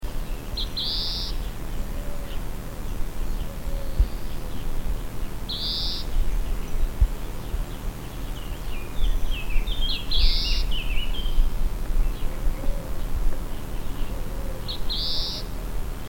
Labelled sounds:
European Greenfinch (Chloris chloris)
- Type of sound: song
- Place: FR 11 - Fendeille, Aude, Languedoc-Roussillon, France
- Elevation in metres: 190
- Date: 2013-05-18 08:00